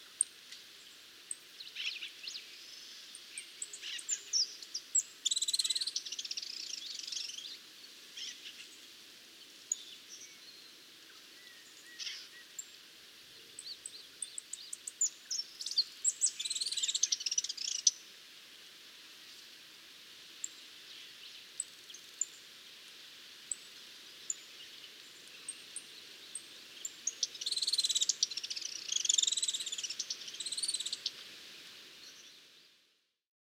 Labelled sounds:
White-crested Tyrannulet (Serpophaga subcristata)
- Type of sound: song